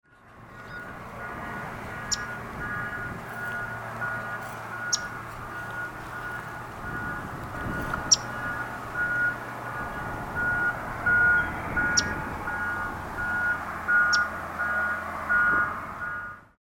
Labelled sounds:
Goldman's Warbler (Setophaga goldmani)
- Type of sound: call
- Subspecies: goldmani
- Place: unicornio azul, Guatemala
- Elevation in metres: 3100